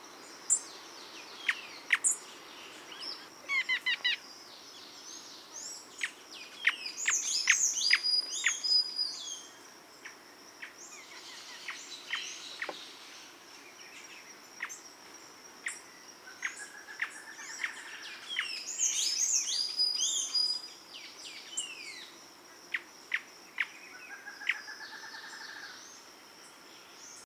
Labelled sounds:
Black-bellied Antwren (Formicivora melanogaster)